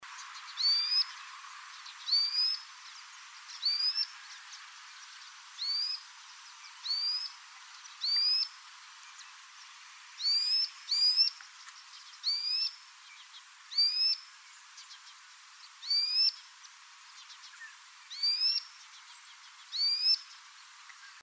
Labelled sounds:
Rufous-winged Cisticola (Cisticola galactotes)
- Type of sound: song
- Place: Dona Alice - Costa do Sol, Maputo, Mozambique
- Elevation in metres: 10
- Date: 2018-11-25 05:30